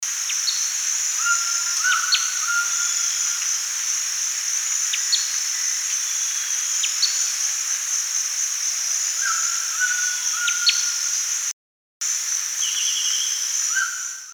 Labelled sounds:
Guianan Tyrannulet (Zimmerius acer)
- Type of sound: call, song
- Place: Presidente Figueiredo, AM. Iracema Falls Hotel, Brazil
- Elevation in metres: 140
- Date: 2001-07-06 08:20